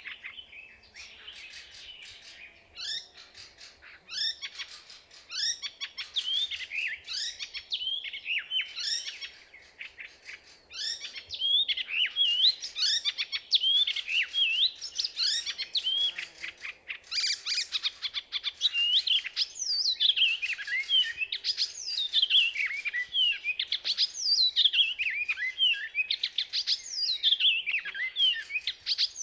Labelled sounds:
Icterine Warbler (Hippolais icterina)
- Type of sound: song